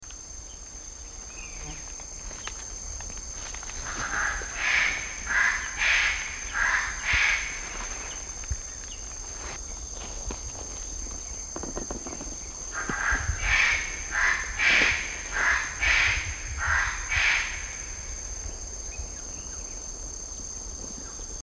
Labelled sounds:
Handsome Spurfowl (Pternistis nobilis)
- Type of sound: Call
- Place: Bwindi NP, Uganda
- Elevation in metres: 1800
- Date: 2009-08-10 15:00